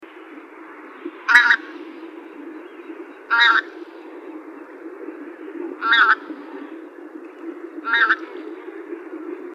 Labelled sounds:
Taiga Bean Goose (Anser fabalis)
- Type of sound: flight call
- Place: Noteć River Valley (near Nowy Dwór), Wielkopolskie Voivodeship, Poland
- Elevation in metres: 50
- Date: 2014-02-22 09:00